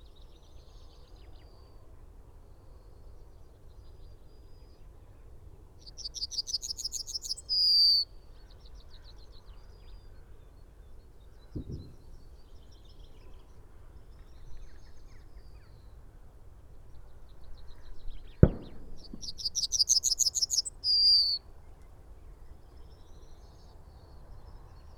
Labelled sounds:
Yellowhammer (Emberiza citrinella)
- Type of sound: song